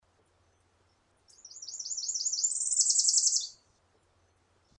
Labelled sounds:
Tropical Parula (Setophaga pitiayumi)
- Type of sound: song
- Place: Florencia, Caquetá, Colombia
- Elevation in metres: 1400
- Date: 2020-06-25 11:30